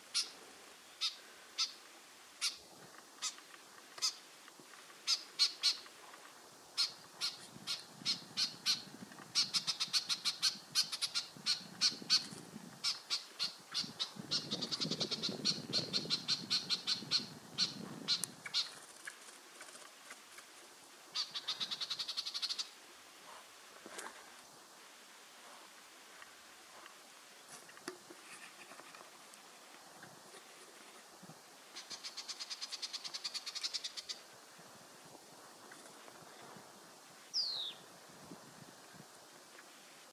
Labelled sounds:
Yemen Warbler (Curruca buryi)
- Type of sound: alarm call